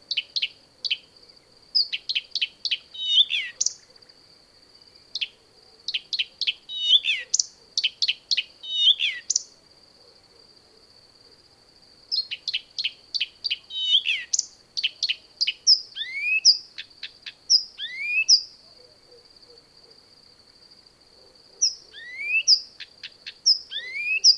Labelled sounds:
Blyth's Reed Warbler (Acrocephalus dumetorum)
- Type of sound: song